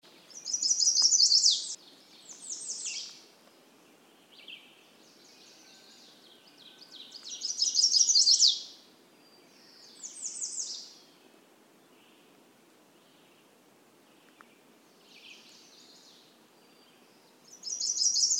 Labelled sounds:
Chestnut-sided Warbler (Setophaga pensylvanica)
- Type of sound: drumming, song
- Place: Caroline (near Brooktondale), Tompkins County, New York, United States
- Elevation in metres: 460
- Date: 2020-06-14 08:30